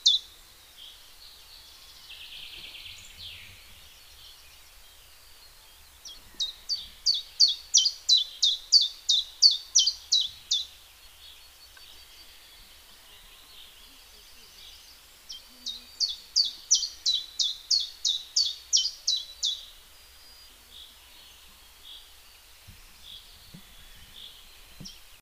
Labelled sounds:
Common Chiffchaff (Phylloscopus collybita)
- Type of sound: song